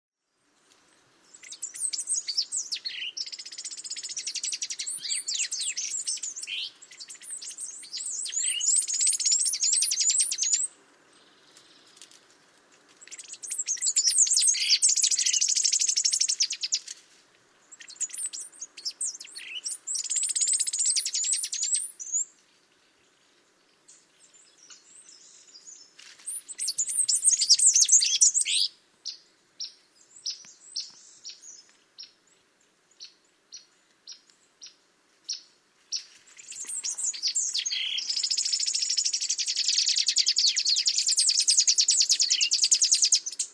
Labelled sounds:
Slaty Brushfinch (Atlapetes schistaceus)
- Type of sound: call
- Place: Chamicero del Perijá Proaves Reserve, Cesar, Colombia
- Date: 2021-11-12 05:45
- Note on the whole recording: Excited calls, presumably of this species